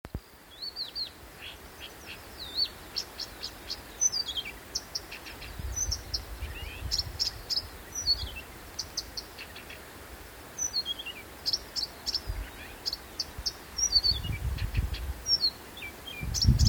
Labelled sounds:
Blyth's Reed Warbler (Acrocephalus dumetorum)
- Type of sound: song
- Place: Gotland, Gotlands län, Sweden
- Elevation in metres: 10
- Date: 2018-05-27 09:50
- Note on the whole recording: Recorded with cell phone, recording level lifted 6 dB so a bit noisy